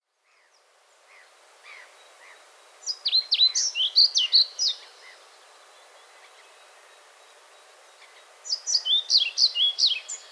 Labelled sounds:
European Pied Flycatcher (Ficedula hypoleuca)
- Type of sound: song
- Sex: male
- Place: Enonkoski kirkonkylä, Southern Savonia, Finland
- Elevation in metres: 80
- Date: 2017-06-12 08:15